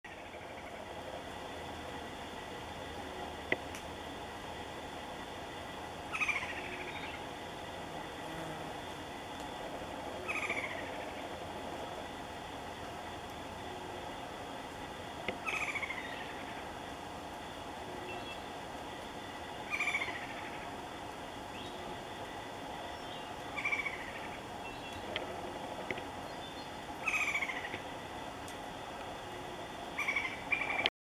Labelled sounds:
Golden-headed Quetzal (Pharomachrus auriceps)
- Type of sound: alarm call
- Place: Vereda La Linea, Apia, Risaralda, Colombia
- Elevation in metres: 2100
- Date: 2013-08-12 16:30